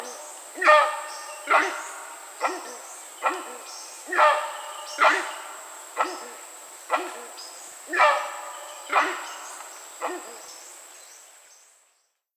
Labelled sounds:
Horned Screamer (Anhima cornuta)
- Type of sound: song
- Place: Reserva Natural Palmarí, Rio Javarí, AM, Brazil
- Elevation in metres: 80
- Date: 2020-09-28 09:30